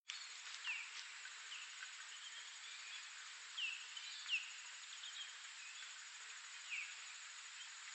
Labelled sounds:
Western Osprey (Pandion haliaetus)
- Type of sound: call
- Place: Sassafras Marina, United States
- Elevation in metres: 0
- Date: 2015-08-03 11:30